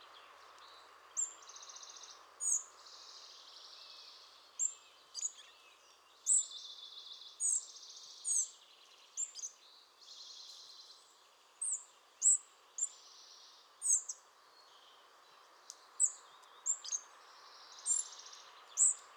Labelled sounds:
Spotted Flycatcher (Muscicapa striata)